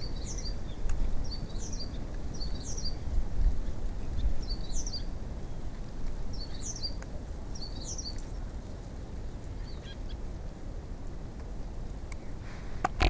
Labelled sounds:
Fire-capped Tit (Cephalopyrus flammiceps)
- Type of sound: song